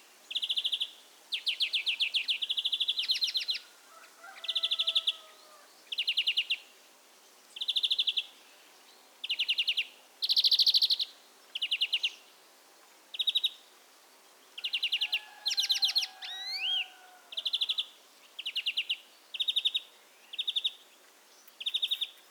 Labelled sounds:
European Greenfinch (Chloris chloris)